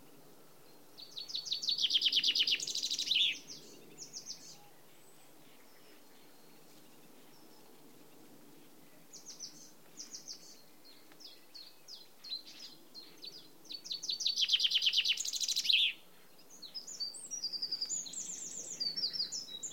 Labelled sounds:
Common Chaffinch (Fringilla coelebs)
- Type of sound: song